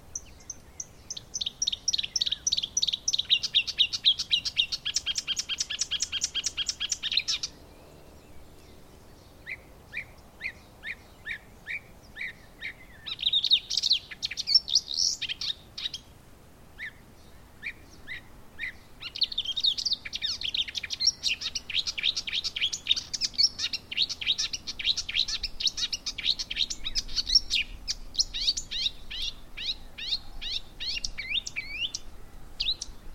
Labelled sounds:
Marsh Warbler (Acrocephalus palustris)